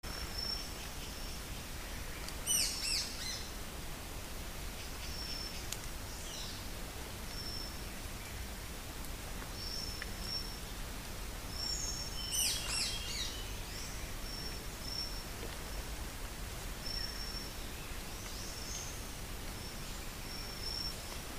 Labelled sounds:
East Amazonian Fire-eye (Pyriglena leuconota)
- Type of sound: call
- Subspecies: pernambucensis
- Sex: male
- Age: adult
- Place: RPPN Gargaú, Santa Rita-PB, Paraíba, Brazil
- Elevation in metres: 30
- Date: 2022-08-16 08:00